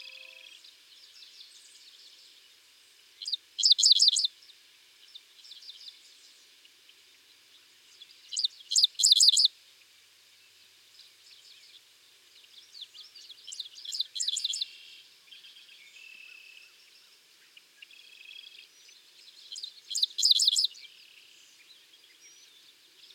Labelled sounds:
Dickcissel (Spiza americana)
- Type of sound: song